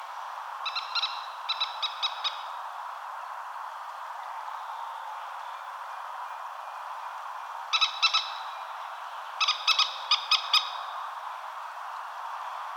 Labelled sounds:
Common Moorhen (Gallinula chloropus)
- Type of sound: nocturnal flight call
- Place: Arrondissement de Compiègne (near Candor), Oise, Hauts-de-France, France
- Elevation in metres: 70
- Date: 2022-05-22 01:00
- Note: Nocmig : enregistreur Zoom H5, micros omnidirectionnels (stéréo), high pass filter 500 Hz Habitat : village, openfields, boisements SNR : 31 dB (ISO/ITU)